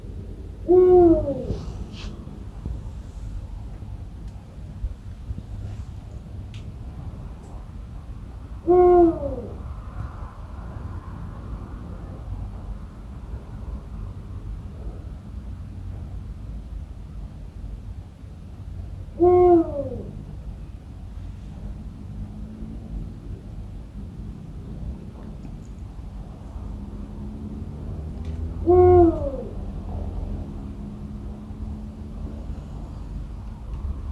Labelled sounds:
Eurasian Eagle-Owl (Bubo bubo)
- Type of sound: song
- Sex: male
- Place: Cap-d'Ail, Alpes-Maritimes, Provence-Alpes-Côte d'Azur, France
- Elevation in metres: 240
- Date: 2020-11-20 21:00
- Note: Perché au sommet d'un cyprès